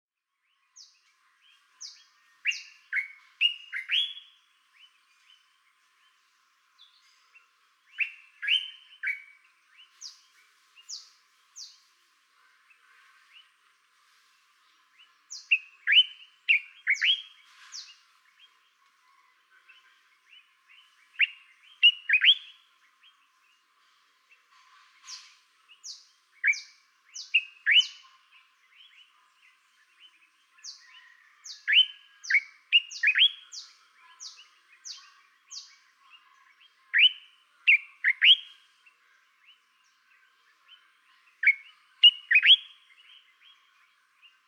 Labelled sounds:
Common Bulbul (Pycnonotus barbatus)
- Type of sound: song
- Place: Chances hotel, Ho, Ghana
- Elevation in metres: 140
- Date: 2017-11-14 05:35